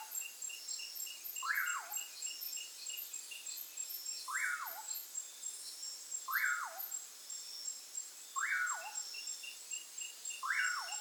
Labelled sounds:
Pauraque (Nyctidromus albicollis)
- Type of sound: song